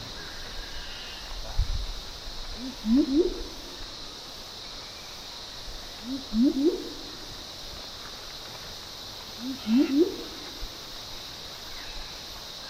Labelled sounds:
Violaceous Coucal (Centropus violaceus)
- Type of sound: call
- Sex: female, male
- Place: Garu WMA, West New Britain Province, Papua New Guinea
- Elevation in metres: 30
- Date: 2019-09-16 07:45
- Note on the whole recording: Same pair as XC502663. After about 10 minutes of silence while preening, the pair began to call again. Soft low calls from pair 20 to 25 meters high in trees, about 40 meters distance. Nice example of antiphonal form of duet vocalization